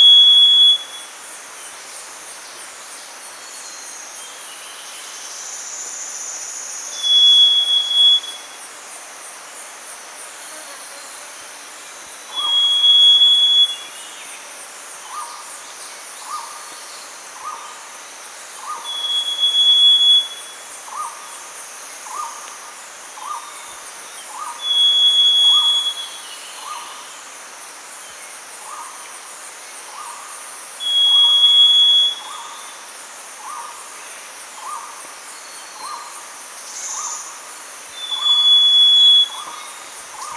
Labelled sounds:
Green Cochoa (Cochoa viridis)
- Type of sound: song